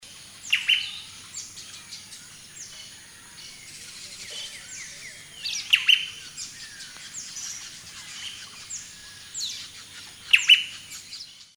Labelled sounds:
Brownish Elaenia (Elaenia pelzelni)
- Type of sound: call
- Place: Ilha Marchantaria, south of Manaus, Brazil
- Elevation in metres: 20
- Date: 2001-06-30 8:58
- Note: Downstream end of river island - flooded grass, bushes and cecropias